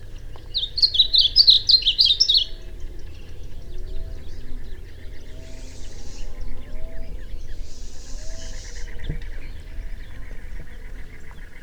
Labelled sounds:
Varied Bunting (Passerina versicolor)
- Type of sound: song
- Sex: male
- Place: General Bravo, Nuevo León, Mexico
- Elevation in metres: 260
- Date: 2017-07-21 08:00